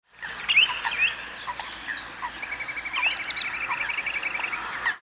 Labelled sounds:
Spotted Redshank (Tringa erythropus)
- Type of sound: flight call, song
- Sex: female, male
- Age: adult
- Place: Gmina Urszulin, Powiat włodawski, lubelskie, Poland
- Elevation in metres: 170
- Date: 2020-05-01 10:30